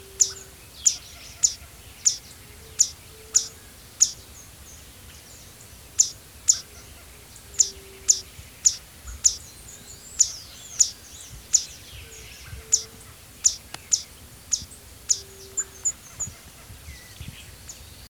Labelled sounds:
White-bellied Hummingbird (Elliotomyia chionogaster)
- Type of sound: song